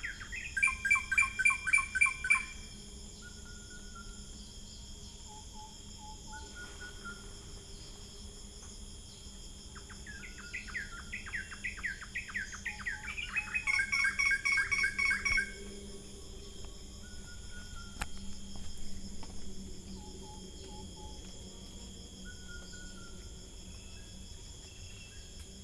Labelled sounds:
Greater Racket-tailed Drongo (Dicrurus paradiseus)
- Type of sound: song